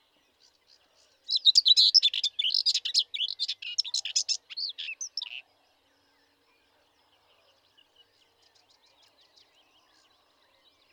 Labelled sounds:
Common Whitethroat (Curruca communis)
- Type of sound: song
- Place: Le Plessis-Lastelle, Manche, Normandie, France
- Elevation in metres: 0
- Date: 2018-04-27 06:43